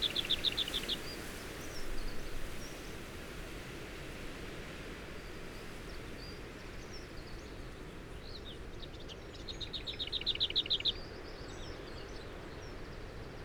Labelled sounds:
Lesser Whitethroat (Curruca curruca)
- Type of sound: song